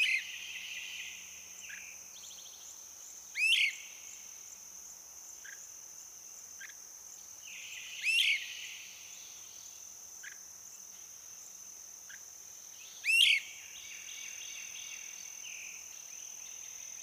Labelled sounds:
Great Crested Flycatcher (Myiarchus crinitus)
- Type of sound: dawn song